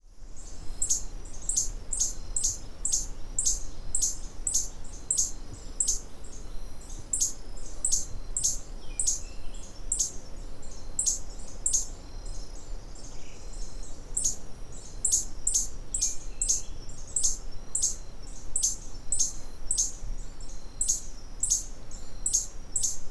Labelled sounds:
Purple-crowned Plovercrest (Stephanoxis loddigesii)
- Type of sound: song
- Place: Candelaria, Misiónes, Argentina
- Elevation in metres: 160
- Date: 2015-09-06 15:00